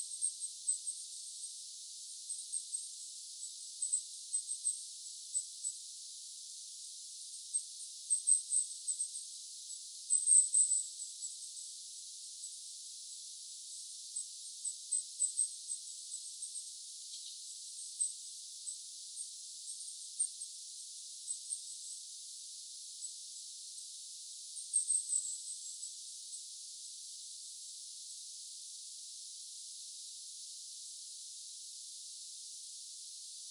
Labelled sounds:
Goldcrest (Regulus regulus)
- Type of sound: call